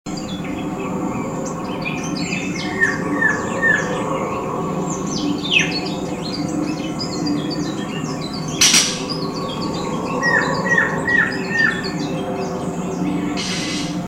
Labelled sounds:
Orinoco Saltator (Saltator orenocensis)
- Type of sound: song
- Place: Parque Nacional Natural Macuira, Colombia
- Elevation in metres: 500
- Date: 2005-07-05 08:00